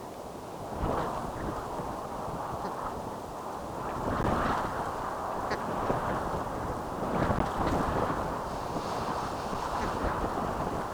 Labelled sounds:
Great Skua (Stercorarius skua)